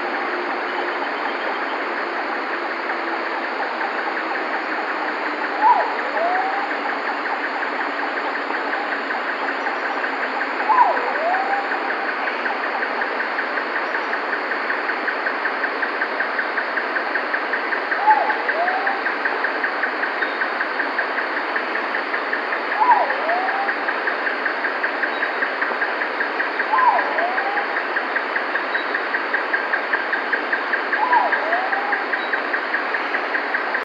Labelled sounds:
Hose's Broadbill (Calyptomena hosii)
- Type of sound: song